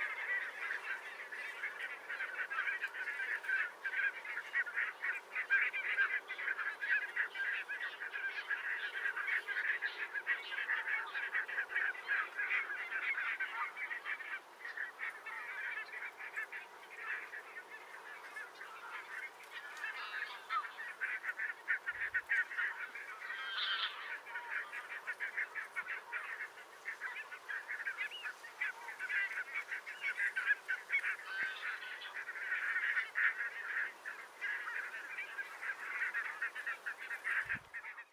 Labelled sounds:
Barnacle Goose (Branta leucopsis)
- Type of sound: call